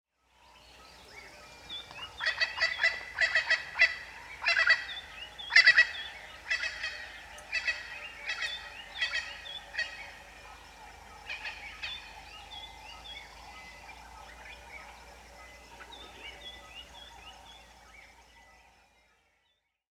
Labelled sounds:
Red-necked Spurfowl (Pternistis afer)
- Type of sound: call
- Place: Kafue National Park, Zambia
- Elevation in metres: 1100
- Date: 2023-08-26 07:30